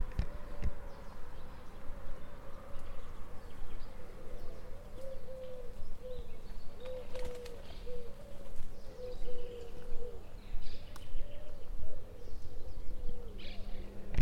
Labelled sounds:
Eurasian Collared Dove (Streptopelia decaocto)
- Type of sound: song
- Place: Tarragonès (near Cambrils), Tarragona, Catalunya, Spain
- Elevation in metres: 30
- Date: 2020-05-03 10:00